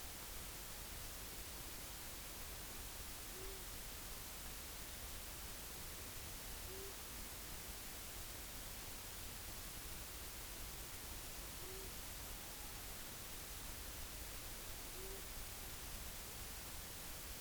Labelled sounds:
Long-eared Owl (Asio otus)
- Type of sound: song